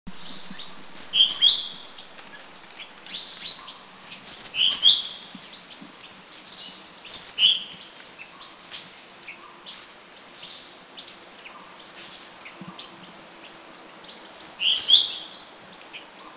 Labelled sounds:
Yellow-cheeked Tit (Machlolophus spilonotus)
- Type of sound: song
- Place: KM38 Roadside, Doi Inthanon National Park, Thailand
- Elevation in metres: 1700
- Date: 2009-12-27 07:00